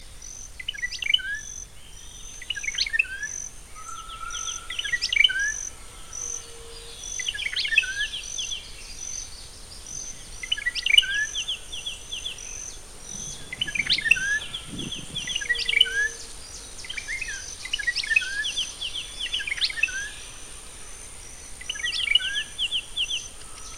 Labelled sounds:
White-bellied Wren (Uropsila leucogastra)
- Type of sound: song
- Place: La Pesca area, Tamaulipas, Mexico
- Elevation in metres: 0
- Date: 2000-06-10 07:00
- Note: ID certainty 100%. (Archiv. tape 105 side B track 12 seq. A)